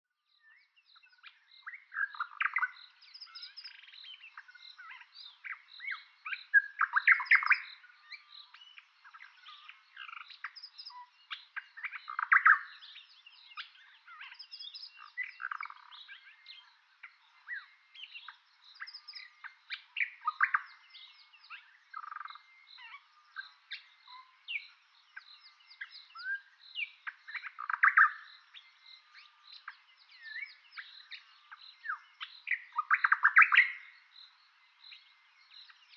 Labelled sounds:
Eastern Nicator (Nicator gularis)
- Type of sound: song
- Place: St Lucia Park (near Ophansi), uMkhanyakude District Municipality, KwaZulu-Natal, South Africa
- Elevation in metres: 50
- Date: 2022-12-14 07:52